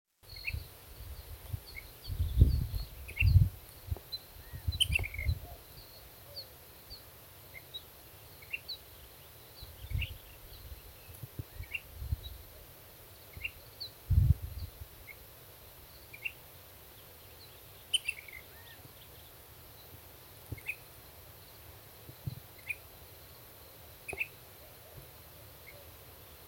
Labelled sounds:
Ash-throated Flycatcher (Myiarchus cinerascens)
- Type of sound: song
- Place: Cibola National Wildlife Refuge (near Cibola), La Paz County, Arizona, United States
- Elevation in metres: 70
- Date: 2020-05-19 05:30